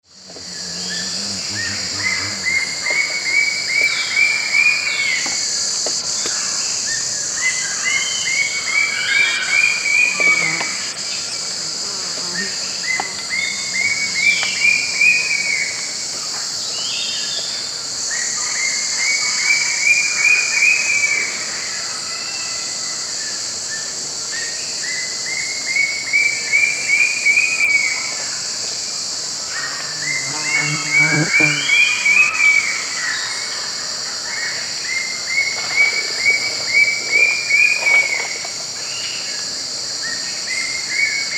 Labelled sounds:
Citron-bellied Attila (Attila citriniventris)
- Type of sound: song
- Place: Orellana: Laguna Añangu ('Napo Wildlife Center'), s-bank Río Napo, Ecuador
- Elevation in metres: 230
- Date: 1996-01-28 06:35